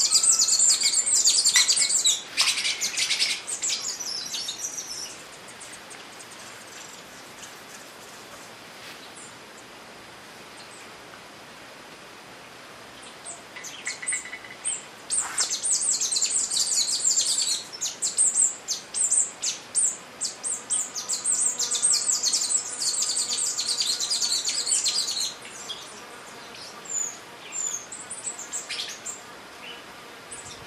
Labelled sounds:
Burnished-buff Tanager (Stilpnia cayana)
- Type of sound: song